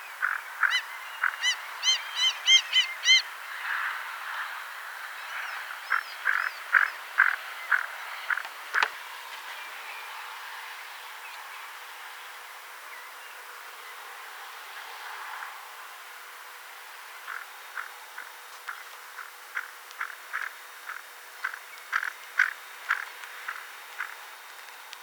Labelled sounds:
Greater Scaup (Aythya marila)
- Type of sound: flight call